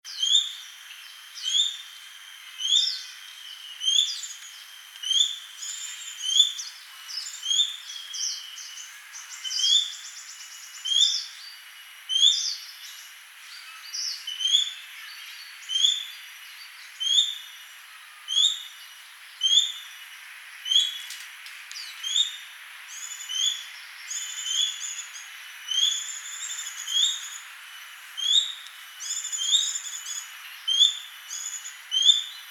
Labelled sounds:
Crested Goshawk (Accipiter trivirgatus)
- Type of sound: call
- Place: West Coast Park, Singapore
- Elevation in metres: 10
- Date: 2020-04-02 10:36
- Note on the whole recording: Calling with a dead water monitor lizard catch. (First individual, bird with monitor lizard)